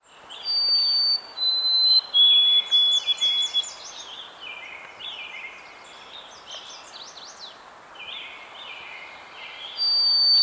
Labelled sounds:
White-throated Sparrow (Zonotrichia albicollis)
- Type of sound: song
- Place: Bear Head Lake State Park, St. Louis, Minnesota, United States
- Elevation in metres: 460
- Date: 2011-05-14 06:44
- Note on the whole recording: In campground